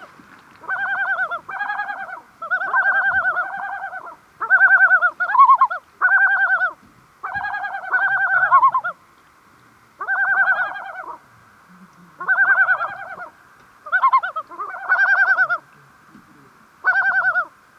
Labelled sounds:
Yellow-billed Loon (Gavia adamsii)
- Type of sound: call